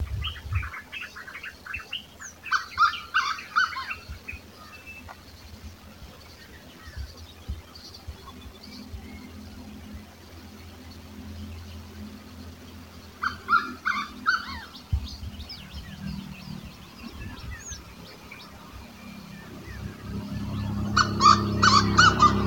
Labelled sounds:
Grey Junglefowl (Gallus sonneratii)
- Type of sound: song
- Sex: male
- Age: adult
- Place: Peringassery, Theni, Tamil Nadu, India
- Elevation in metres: 440
- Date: 2021-04-11 07:00